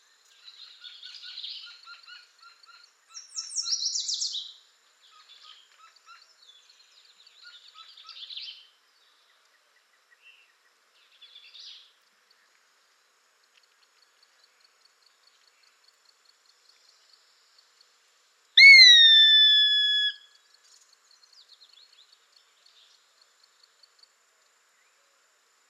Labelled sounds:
Grey Hawk (Buteo plagiatus)
- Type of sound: call